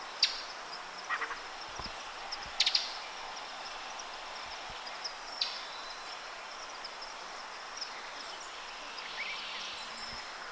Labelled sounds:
Evergreen Forest Warbler (Bradypterus lopezi)